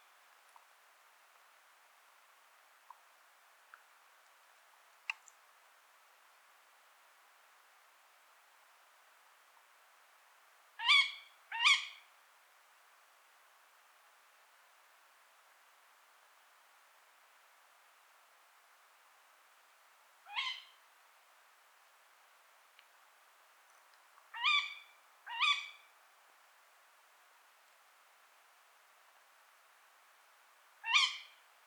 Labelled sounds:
Tawny Owl (Strix aluco)